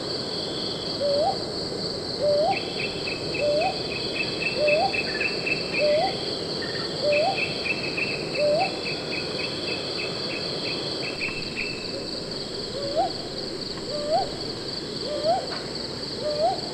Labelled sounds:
Brown Hawk-Owl (Ninox scutulata)
- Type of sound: song